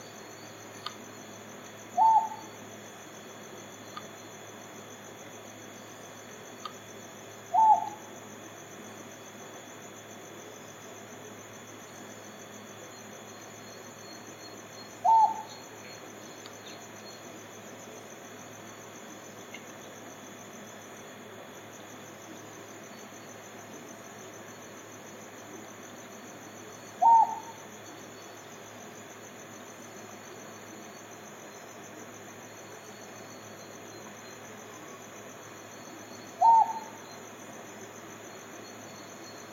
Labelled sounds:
Pemba Scops Owl (Otus pembaensis)
- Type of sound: song